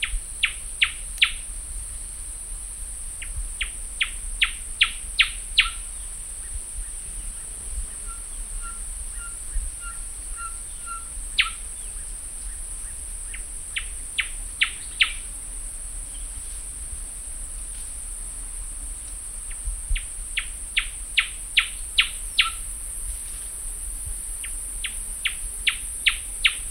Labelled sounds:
Rusty-breasted Whistler (Pachycephala fulvotincta)
- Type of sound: song